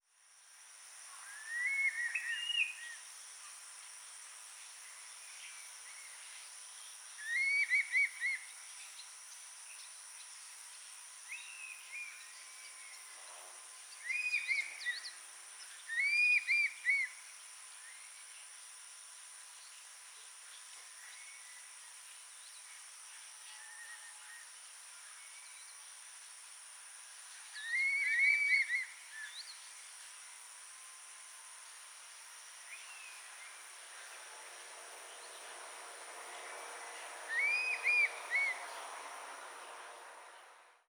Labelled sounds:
Philippine Serpent Eagle (Spilornis holospilus)
- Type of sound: song
- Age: adult
- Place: Real, Quezon, Calabarzon, Philippines
- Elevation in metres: 650
- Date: 2023-07-01 10:30